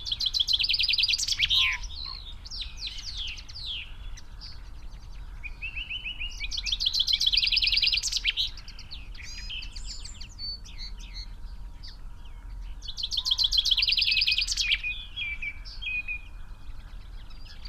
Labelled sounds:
Common Chaffinch (Fringilla coelebs)
- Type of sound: song